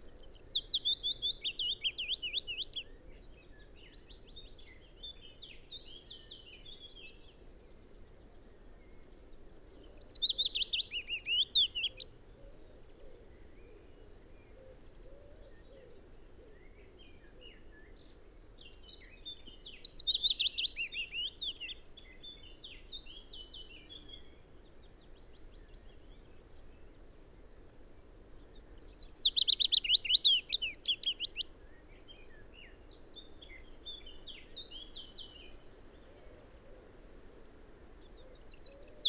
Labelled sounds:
Willow Warbler (Phylloscopus trochilus)
- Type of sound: song